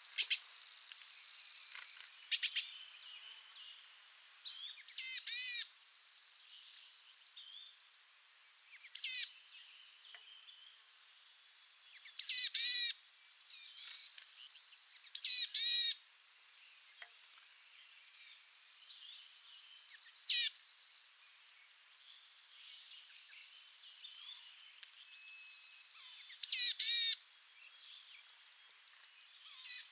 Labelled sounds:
Boreal Chickadee (Poecile hudsonicus)
- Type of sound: call